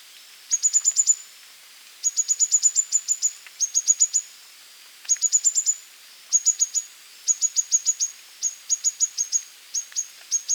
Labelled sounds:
Lina's Sunbird (Aethopyga linaraborae)
- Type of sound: song